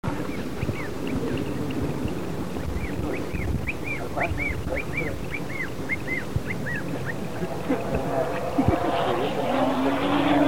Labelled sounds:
Jameson's Snipe (Gallinago jamesoni)
- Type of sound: call, song, roding call/song
- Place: Quebrada Lajas, Rio Chotano drainage, Cajamarca, Peru
- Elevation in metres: 3450
- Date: 2004-02-27 18:30